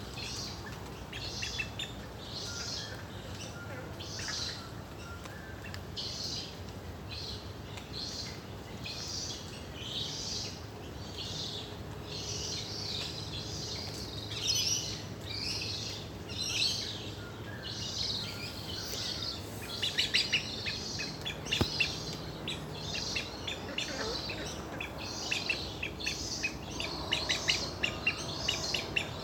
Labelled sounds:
Australian White Ibis (Threskiornis molucca)